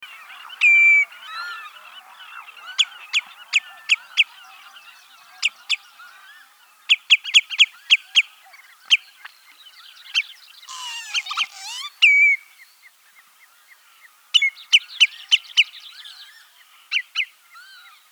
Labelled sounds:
Common Redshank (Tringa totanus)
- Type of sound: call
- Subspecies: ussuriensis
- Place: Baatsagaan Lake, Bayankhongor, Mongolia
- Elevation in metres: 1400
- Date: 2017-05-29 06:49